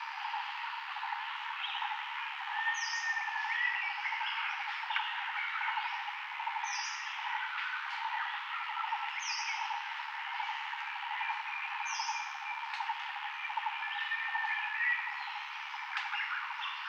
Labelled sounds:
Eared Pitta (Hydrornis phayrei)
- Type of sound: call
- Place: Phu Wiang NP, Khon Kaen, Thailand
- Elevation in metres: 500
- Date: 2021-02-23 08:00